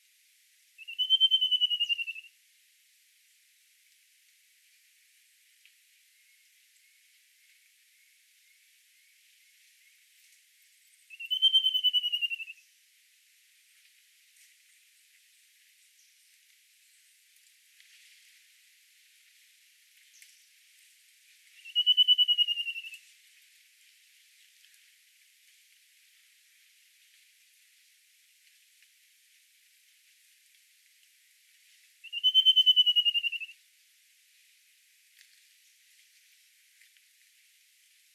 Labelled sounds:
Slaty-crowned Antpitta (Grallaricula nana)
- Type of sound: song
- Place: Reserva Tapichalaca, Valladolid, Zamora-Chinchipe, Ecuador
- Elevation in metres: 2500
- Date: 2014-12-22 10:30